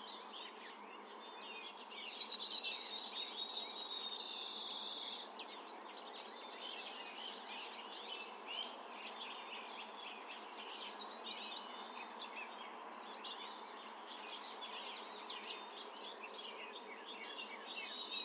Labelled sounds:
Prairie Warbler (Setophaga discolor)
- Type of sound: song